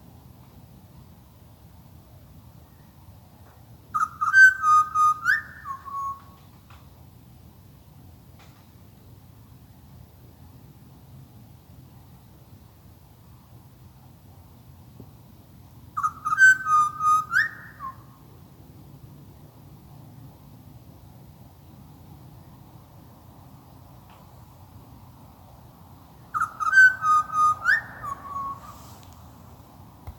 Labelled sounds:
Pied Butcherbird (Cracticus nigrogularis)
- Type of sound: dawn song